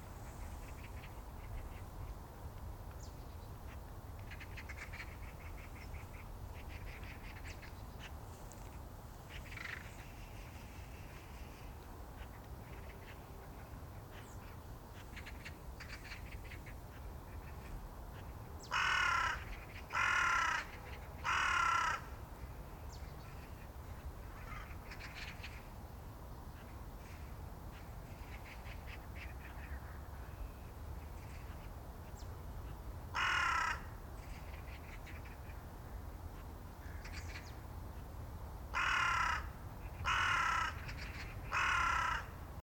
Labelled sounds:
Carrion Crow (Corvus corone)
- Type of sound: call